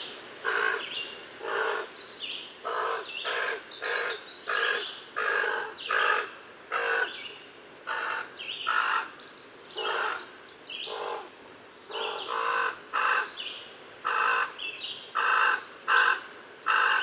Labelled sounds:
Northern Raven (Corvus corax)